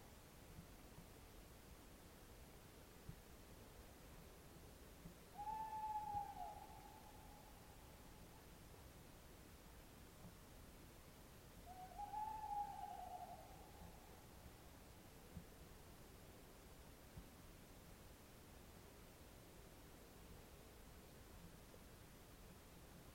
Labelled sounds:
Tawny Owl (Strix aluco)
- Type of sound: song